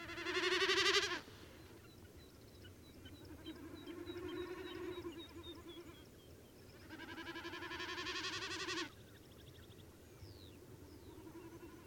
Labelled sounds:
Common Snipe (Gallinago gallinago)
- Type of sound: winnowing sound